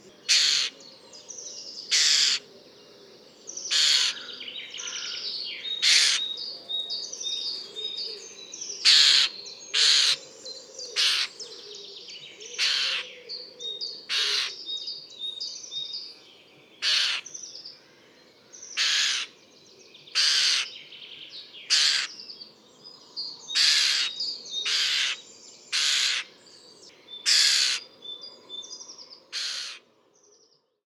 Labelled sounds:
Common Starling (Sturnus vulgaris)
- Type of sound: alarm call
- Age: adult
- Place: near Chassey, Côte-d'Or, Bourgogne-Franche-Comté, France
- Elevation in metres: 400
- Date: 2020-04-12 08:21